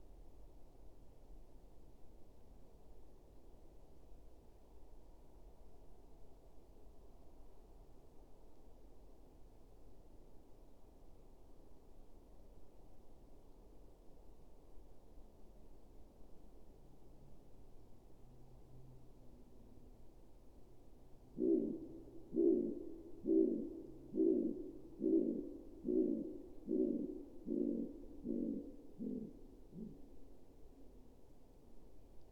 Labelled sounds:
Great Grey Owl (Strix nebulosa)
- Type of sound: song